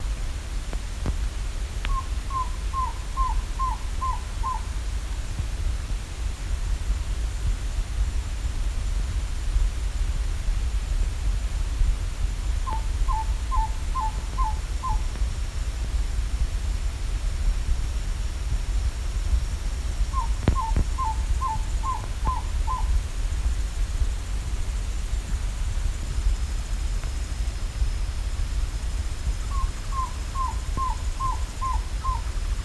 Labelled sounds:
Torotoroka Scops Owl (Otus madagascariensis)
- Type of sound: song
- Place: Amoronjia-Orangéa, Antsiranana Urban, Antsiranana Province, Madagascar
- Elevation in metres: 70
- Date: 2021-02-27 19:20
- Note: Vocalizing in dry forest, on sandy soil. Classic habitat for Torotoroko, but doesn't really sound like this species is "supposed" to sound. Based on vocal evidence from the north of Madagascar, I'm quite skeptical of this split. Recorded with iPhone 6s